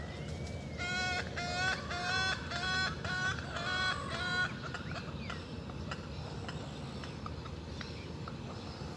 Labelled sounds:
Little Black Cormorant (Phalacrocorax sulcirostris)
- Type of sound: call
- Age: adult
- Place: Royal Botanic Garden Sydney (near Sydney), Council of the City of Sydney, New South Wales, Australia
- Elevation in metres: 10
- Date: 2022-03-27 08:33